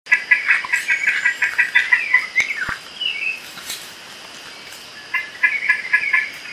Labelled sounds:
Henna-capped Foliage-gleaner (Clibanornis rectirostris)
- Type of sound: song
- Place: Nerópolis, Goiás-Fundação Paulo de Tarso, Brazil
- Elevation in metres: 850
- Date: 2017-10-22 07:21